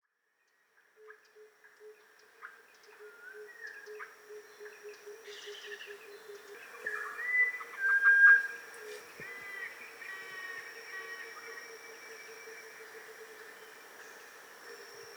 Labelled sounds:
Brown Illadopsis (Illadopsis fulvescens)
- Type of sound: song
- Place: Tiwai Island Wildlife Sanctuary, Sierra Leone
- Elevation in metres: 130
- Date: 2023-02-06 08:20